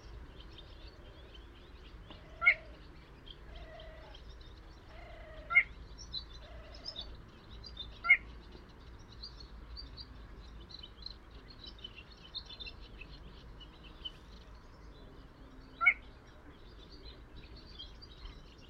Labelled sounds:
Little Crake (Zapornia parva)
- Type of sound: song